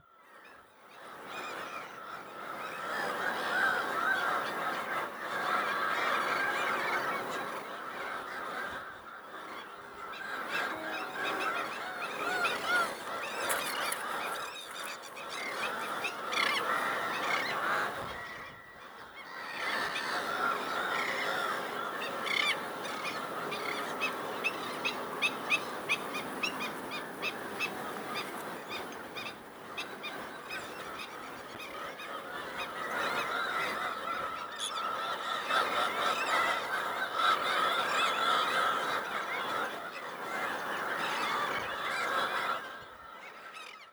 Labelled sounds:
Slender-billed Gull (Chroicocephalus genei)
- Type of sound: call
- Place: Technopôle, Dakar, Senegal
- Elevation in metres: 0
- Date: 2019-04-13 09:00
- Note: A few hundred birds calling while roosting and flying around